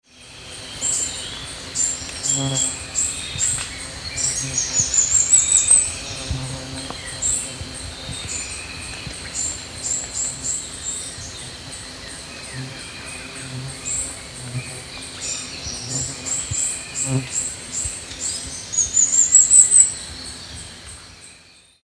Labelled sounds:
Black-throated Brilliant (Heliodoxa schreibersii)
- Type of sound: call
- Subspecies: schreibersii
- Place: Napo: 3 km NW Guagua Sumaco, Ecuador
- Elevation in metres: 1260
- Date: 2002-02-18 6:30